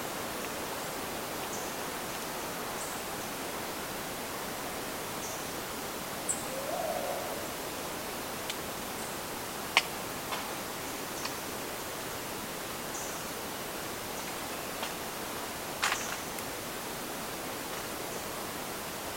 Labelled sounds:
African Wood Owl (Strix woodfordii)
- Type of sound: call